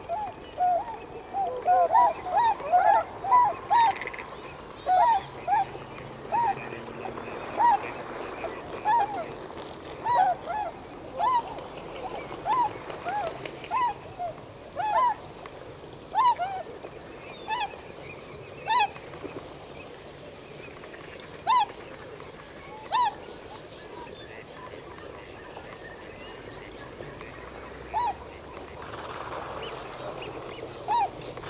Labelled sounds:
Tundra Swan (Cygnus columbianus)
- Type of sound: call